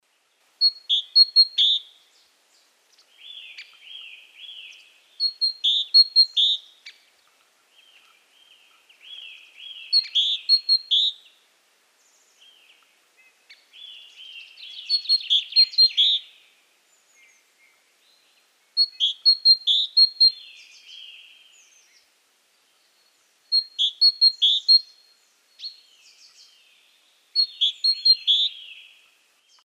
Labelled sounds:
Great Tit (Parus major)
- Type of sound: song
- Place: Tula region, Upa river, Russian Federation
- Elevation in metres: 200
- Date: 2009-04-12 12:00